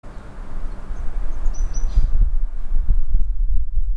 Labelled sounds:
Great Tit (Parus major)
- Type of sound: call
- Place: sevilla, andalucía, Spain
- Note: A bird perched on a tree near my window. Windy day